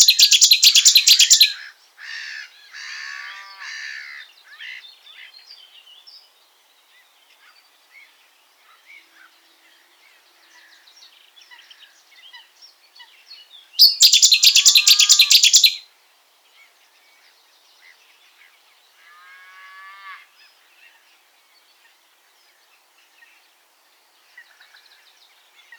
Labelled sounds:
Cetti's Warbler (Cettia cetti)
- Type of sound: song